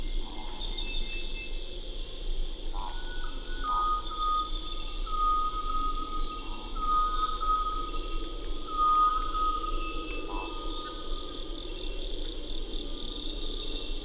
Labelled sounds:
Great Tinamou (Tinamus major)
- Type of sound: call, song, subsong
- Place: Concessie Maderera, Nicolas Suarez, Departamento de Pando, Bolivia
- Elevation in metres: 320
- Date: 2021-10-11 04:44
- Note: at night in Tall piso firme forest with bamboo nearby. Does anyone have an opinion what species of Tinamou this is? We heard the call or song only twice in an entire night!